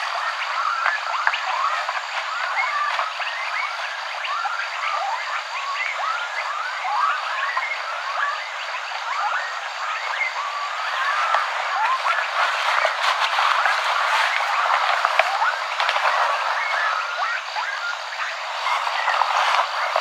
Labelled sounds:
Malayan Partridge (Arborophila campbelli)
- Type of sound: begging call, call
- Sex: female, male
- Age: adult, juvenile
- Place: Bukit Fraser, Raub, Pahang, Malaysia
- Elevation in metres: 1300
- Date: 2022-12-11 12:30
- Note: Flock of 13 birds including juveniles feeding